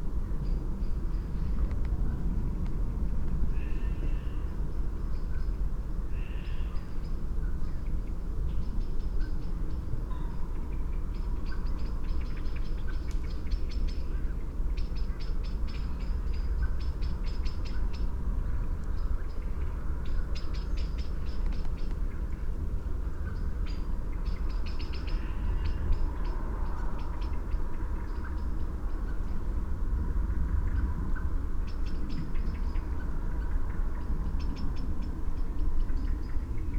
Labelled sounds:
Common Pheasant (Phasianus colchicus)